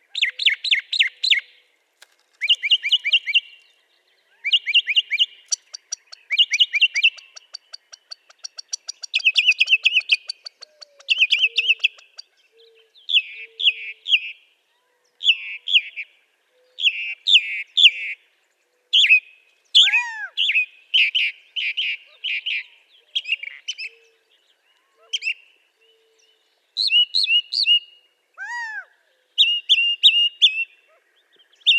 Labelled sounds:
Northern Mockingbird (Mimus polyglottos)
- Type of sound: song